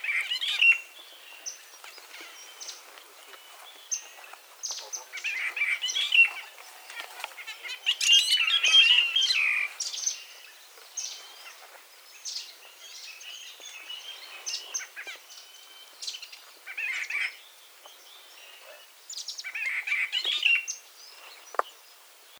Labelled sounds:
Reunion Bulbul (Hypsipetes borbonicus)
- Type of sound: song